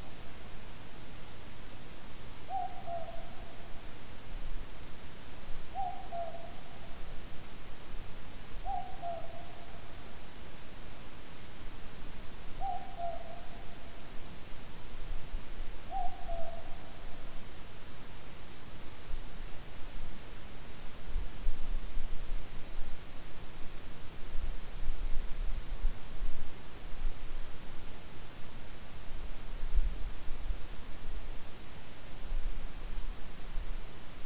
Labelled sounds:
Australian Boobook (Ninox boobook)
- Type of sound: song